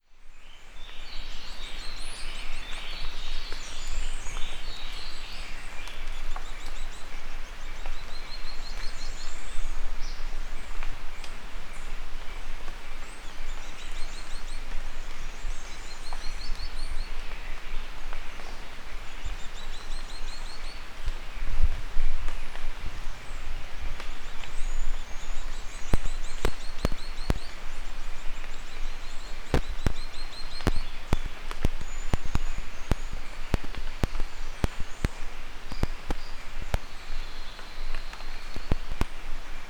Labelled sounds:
Barred Becard (Pachyramphus versicolor)
- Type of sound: song
- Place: San Isidro lodge, Napo, Ecuador
- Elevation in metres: 2200
- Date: 2011-06-11 07:00